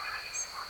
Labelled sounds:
Spotted Flycatcher (Muscicapa striata)
- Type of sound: nocturnal flight call
- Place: Arrondissement de Poitiers (near Liniers), Vienne, Nouvelle-Aquitaine, France
- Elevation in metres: 130
- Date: 2022-05-02 23:30